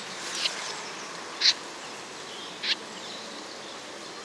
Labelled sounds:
Common Snipe (Gallinago gallinago)
- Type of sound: flight call
- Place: Gif-sur-Yvette, Essonne, Île-de-France, France
- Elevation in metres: 70
- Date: 2020-02-23 19:00